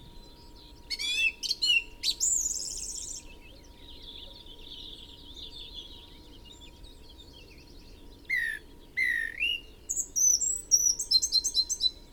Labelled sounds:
Song Thrush (Turdus philomelos)
- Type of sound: song